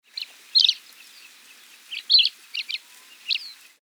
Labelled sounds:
Red-capped Lark (Calandrella cinerea)
- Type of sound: call
- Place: Chikuni, Bangweulu, Zambia
- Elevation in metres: 1200
- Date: 2020-07-22